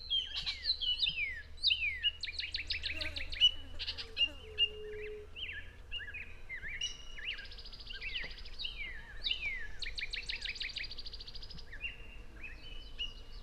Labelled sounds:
Streak-backed Oriole (Icterus pustulatus)